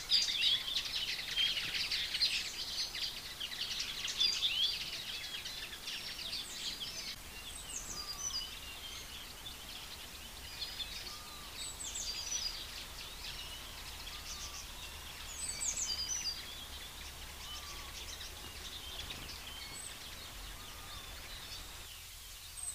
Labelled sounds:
Song Thrush (Turdus philomelos)
- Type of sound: subsong